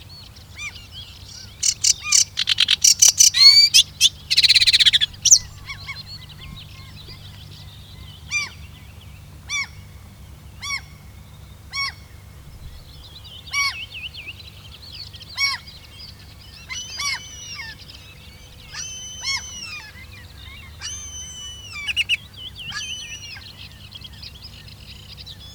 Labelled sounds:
Sedge Warbler (Acrocephalus schoenobaenus)